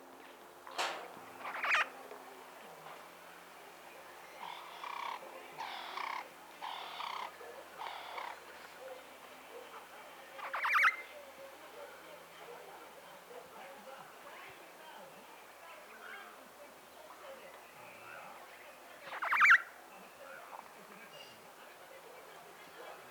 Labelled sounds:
Rüppell's Starling (Lamprotornis purpuroptera)
- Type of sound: subsong
- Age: adult
- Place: Mpala Research Centre Campsite, Laikipia County, Kenya
- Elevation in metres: 1700
- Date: 2022-08-26 06:30